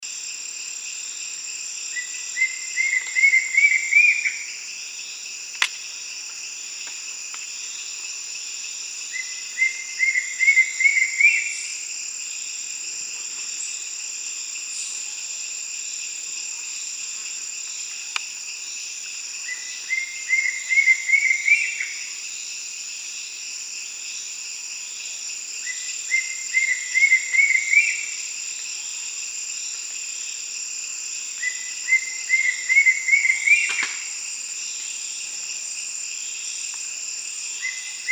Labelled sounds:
Bright-rumped Attila (Attila spadiceus)
- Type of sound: song
- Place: Reserva Extrativista Alto Juruá. Foz do Tejo, Brazil
- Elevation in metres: 220
- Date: 1999-09-28 09:50
- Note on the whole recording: várzea forest - natural song - bird seen singing in canopy (25m)